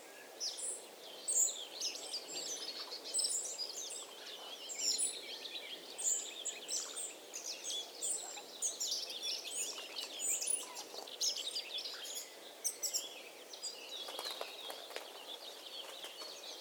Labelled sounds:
Spotted Flycatcher (Muscicapa striata)
- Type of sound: song